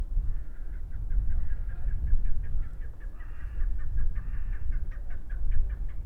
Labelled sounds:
Chukar Partridge (Alectoris chukar)
- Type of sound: bird chukar partridge
- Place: Tehran, Shemiranat, Tehran Province, Iran
- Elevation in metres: 2000
- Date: 2016-12-22 09:30
- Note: The bird was very far from me